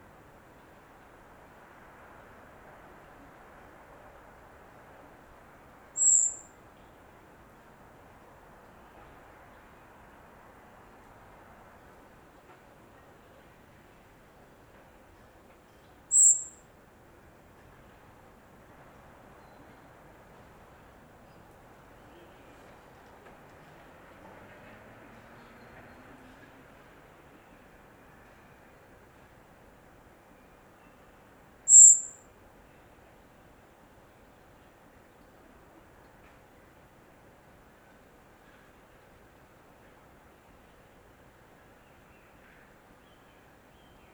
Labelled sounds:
Grey-backed Thrush (Turdus hortulorum)
- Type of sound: call